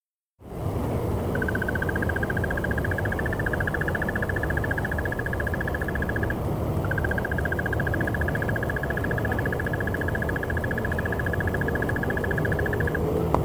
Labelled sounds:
Crested Barbet (Trachyphonus vaillantii)
- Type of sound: song
- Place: Woodlands Office Park next to the Woodlands Managment Offices (near Sandton), City of Johannesburg Metropolitan Municipality, Gauteng, South Africa
- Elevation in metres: 1500
- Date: 2018-06-23 08:30